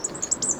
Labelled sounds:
Marsh Tit (Poecile palustris)
- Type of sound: flight call
- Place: Dampierre-en-Yvelines, Yvelines, Île-de-France, France
- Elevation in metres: 100
- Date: 2020-01-25 09:00